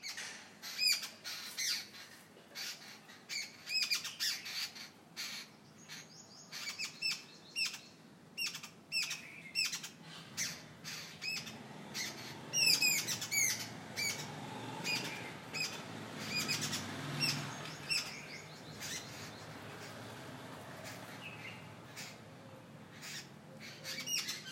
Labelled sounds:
Jungle Babbler (Argya striata)
- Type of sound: song
- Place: Chandigarh, Chandigarh, Chandigarh, India
- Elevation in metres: 360
- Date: 2020-03-23 13:00
- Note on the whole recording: I recorded this audio in my lawn where I saw a few of Jungle Babblers sitting on a mango tree making sounds continuously